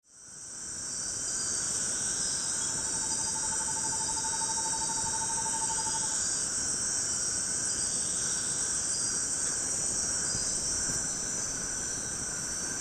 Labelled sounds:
Foothill Screech Owl (Megascops roraimae)
- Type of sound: song
- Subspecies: roraimae
- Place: Roura, crique Nancibo, French Guiana
- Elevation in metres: 40
- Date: 2011-10-21
- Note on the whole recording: very low location (40m !) and very east of its range